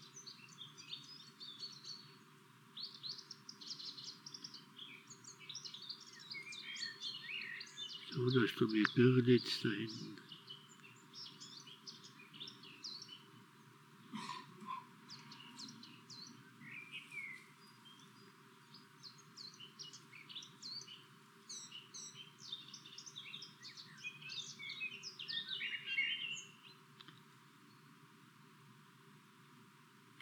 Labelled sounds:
Eurasian Blackcap (Sylvia atricapilla)
- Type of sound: song